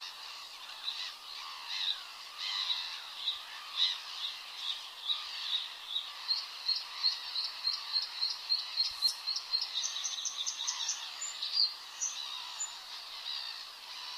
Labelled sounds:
Bluethroat (Luscinia svecica)
- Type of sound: song
- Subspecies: cyanecula
- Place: Krasnystaw (near Wincentów), Krasnystaw County, Lublin Voivodeship, Poland
- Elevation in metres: 180
- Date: 2014-04-22 04:30
- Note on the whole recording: At night